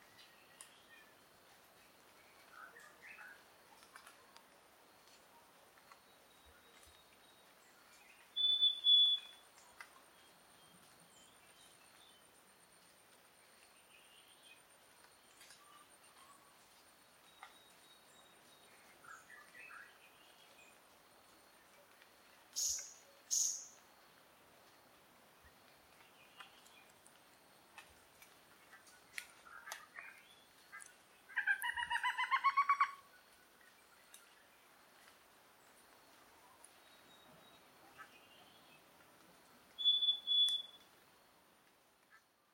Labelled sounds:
Green Hylia (Hylia prasina)